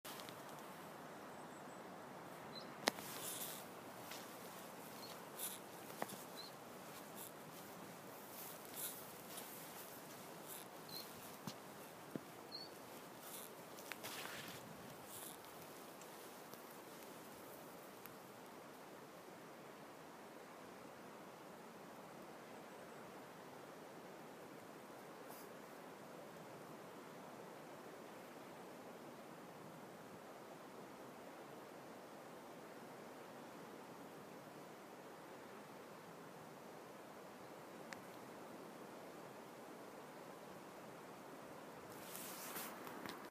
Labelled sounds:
Common Chiffchaff (Phylloscopus collybita)
- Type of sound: call
- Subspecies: tristis
- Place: Fluttuskären, Sweden
- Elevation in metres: 5
- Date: 2013-09-23 10:00